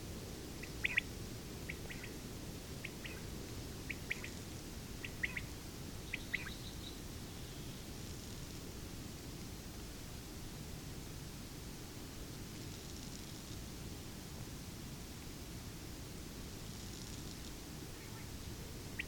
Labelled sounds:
Common Quail (Coturnix coturnix)
- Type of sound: song
- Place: Ireland (near Ballyhough), Offaly, County Offaly, Ireland
- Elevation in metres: 70
- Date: 2021-06-04 00:00